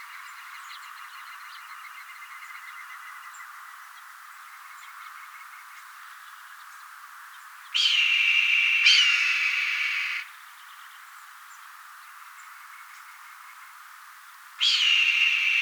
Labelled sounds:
Red-tailed Hawk (Buteo jamaicensis)
- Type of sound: call